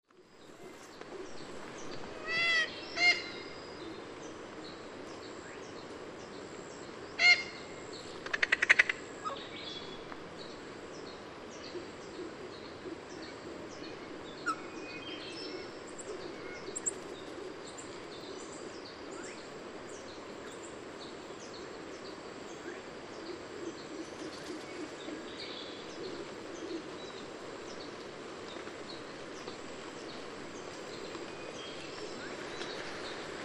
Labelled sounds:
Crimson Shining Parrot (Prosopeia splendens)
- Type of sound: call
- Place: Vunisea - Namara Road, Kadavu, Fiji
- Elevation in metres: 100
- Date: 2012-06-27 16:59